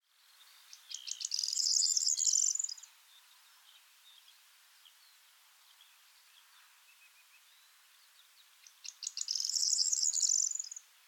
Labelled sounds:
Corn Bunting (Emberiza calandra)
- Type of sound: song
- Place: Gmina Jerzmanowa (near Glogow), Głogów County, Lower Silesian Voivodeship, Poland
- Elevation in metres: 140
- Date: 2022-06-26 21:10
- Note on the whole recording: fields with bushes